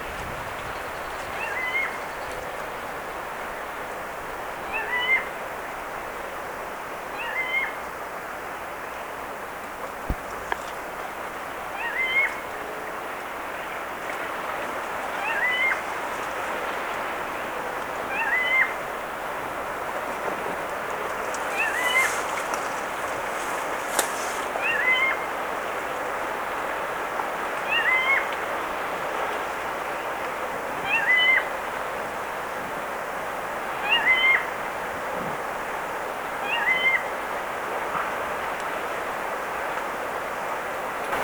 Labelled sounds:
Spectacled Thrush (Turdus nudigenis)
- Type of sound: call
- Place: Finca La Bretaña, Vereda Guaracuara, San Luis de Palenque, Casanare, Colombia
- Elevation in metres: 190
- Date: 2012-07-12 15:30